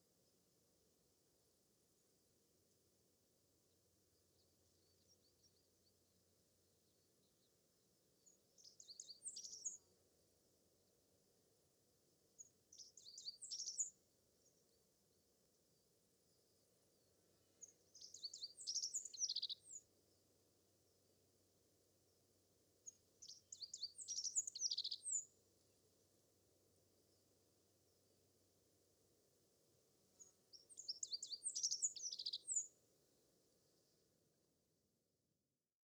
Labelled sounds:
Rock Bunting (Emberiza cia)
- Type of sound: song